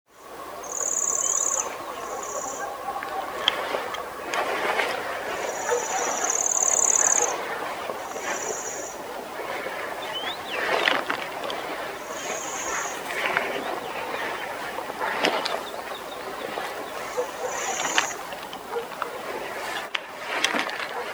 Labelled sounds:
Lanceolated Warbler (Locustella lanceolata)
- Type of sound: song
- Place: Bystrinsky District, Kamchatka Krai, Russian Federation
- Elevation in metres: 500
- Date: 2019-06-21 11:00
- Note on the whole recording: Two birds with short song phrase. One dispersed the other, perhaps nervous breeding birds defending theit district?